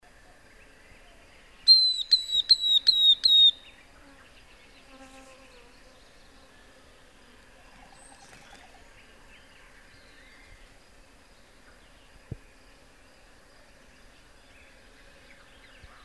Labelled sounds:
Northern Beardless Tyrannulet (Camptostoma imberbe)
- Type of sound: song
- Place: Road to Santa Rosa at km 243 on Hwy 16, Sonora, Mexico
- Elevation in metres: 800
- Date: 2006-07-12 07:15